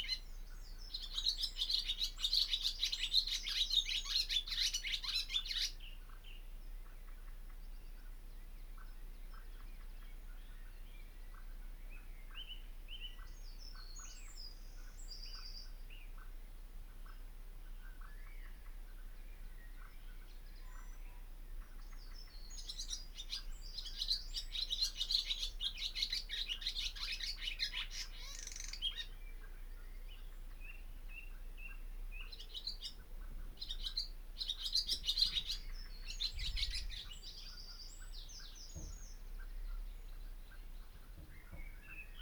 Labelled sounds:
Barn Swallow (Hirundo rustica)
- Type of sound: song